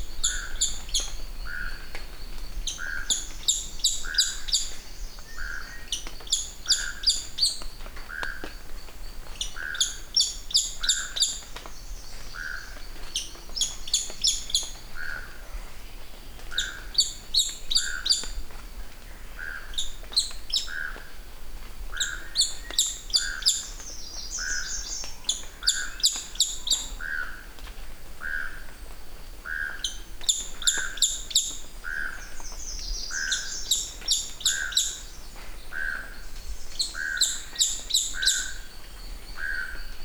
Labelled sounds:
Streak-capped Treehunter (Thripadectes virgaticeps)
- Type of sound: call
- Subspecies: virgaticeps
- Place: Distrito Metropolitano de Quito, Pichincha, Parroquia Nanegalito, Nueva Granada, Hacienda Los Yumbos, Ecuador
- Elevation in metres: 1600
- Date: 2023-10-01 07:25